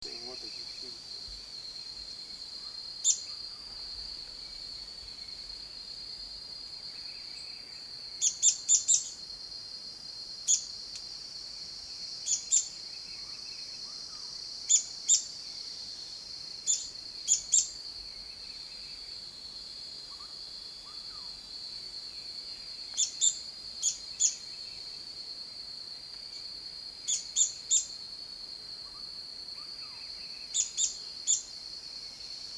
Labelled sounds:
Golden-crowned Warbler (Basileuterus culicivorus)
- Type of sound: song
- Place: Lajeado, Lajeado, Rio Grande do Sul, Brazil
- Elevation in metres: 60
- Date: 2014-01-04 09:00